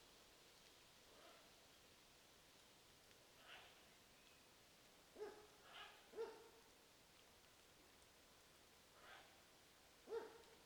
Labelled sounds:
Ural Owl (Strix uralensis)